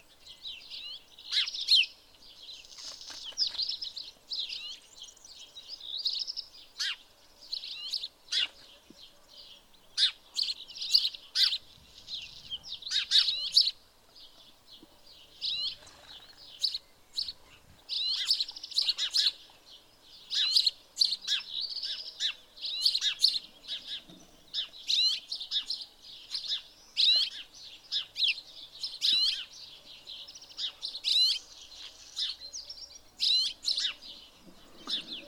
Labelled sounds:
House Sparrow (Passer domesticus)